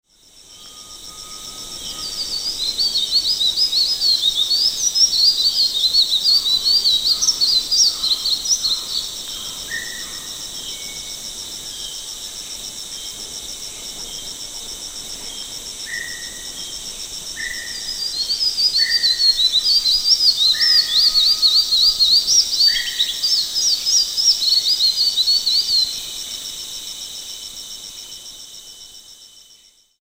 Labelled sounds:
Verditer Flycatcher (Eumyias thalassinus)
- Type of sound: song
- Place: Danum Valley, Sabah, Borneo, Malaysia
- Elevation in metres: 240